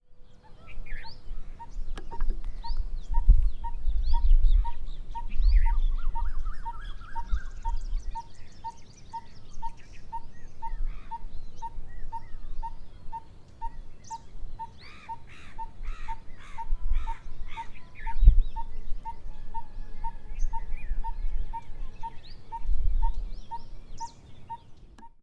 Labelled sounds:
Coppersmith Barbet (Psilopogon haemacephalus)
- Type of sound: song
- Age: adult
- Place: Hyderabad, Hyderabad, Telangana, India
- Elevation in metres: 500
- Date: 2020-02-28 07:00
- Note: Singing from the tree top. Open forest, scrub